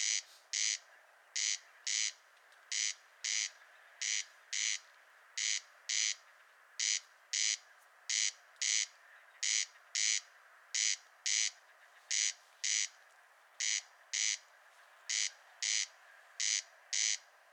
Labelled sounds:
Corn Crake (Crex crex)
- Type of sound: song